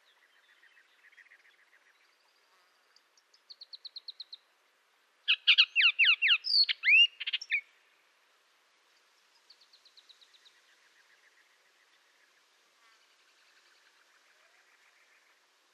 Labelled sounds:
Bullock's Oriole (Icterus bullockii)
- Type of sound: song